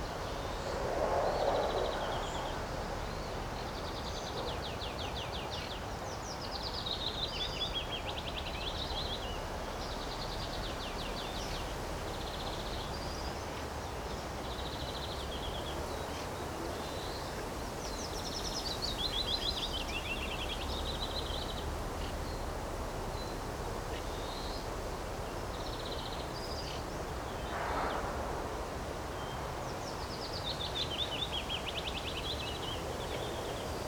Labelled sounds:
Willow Warbler (Phylloscopus trochilus)
- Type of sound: song